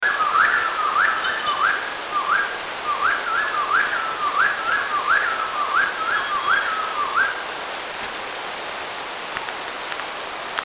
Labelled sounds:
Spotted Wood Quail (Odontophorus guttatus)
- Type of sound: call
- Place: Sendero Los Quetzales, Chiriqui Province, Panama
- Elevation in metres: 2300
- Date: 2012-01-18
- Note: recording with a lot of rain